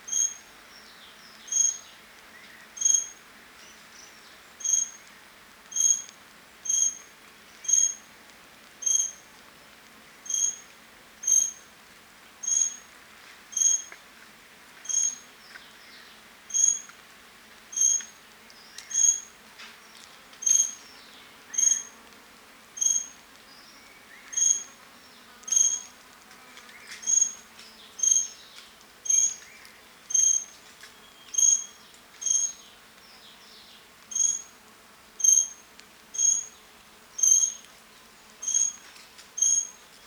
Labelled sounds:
Rufous Sibia (Heterophasia capistrata)
- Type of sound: call